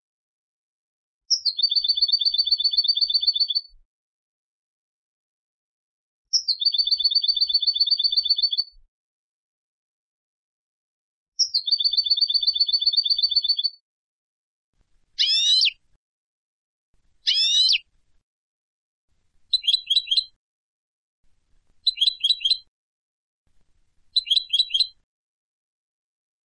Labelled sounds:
European Goldfinch (Carduelis carduelis)
- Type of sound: song